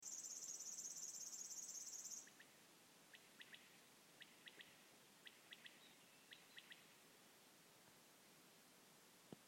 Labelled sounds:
Common Quail (Coturnix coturnix)
- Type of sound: song
- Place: Nordmaling Municipality, Västerbottens län, Sweden
- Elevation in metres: 10
- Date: 2018-07-02 23:55